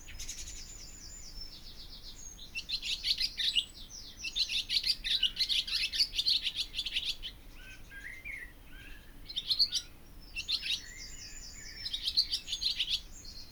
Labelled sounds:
Barn Swallow (Hirundo rustica)
- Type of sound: song